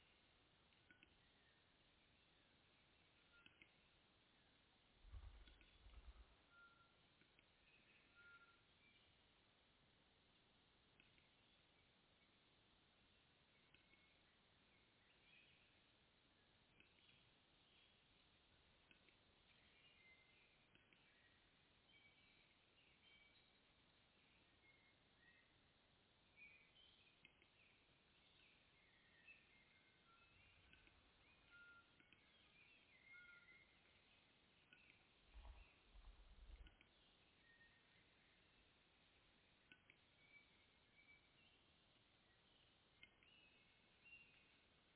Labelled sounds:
Western Capercaillie (Tetrao urogallus)
- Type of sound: song